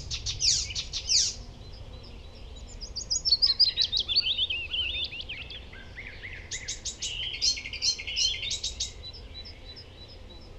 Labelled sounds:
Icterine Warbler (Hippolais icterina)
- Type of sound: song